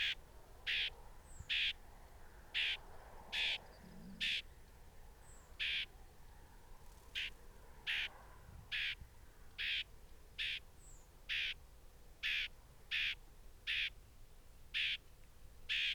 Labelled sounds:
Common Whitethroat (Curruca communis)
- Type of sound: call